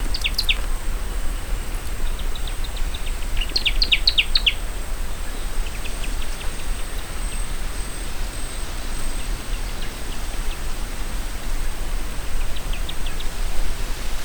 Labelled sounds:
Common Newtonia (Newtonia brunneicauda)
- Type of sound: song
- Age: adult
- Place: Northeast Montagne des Français, Madagascar
- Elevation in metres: 140
- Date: 2021-06-21 10:20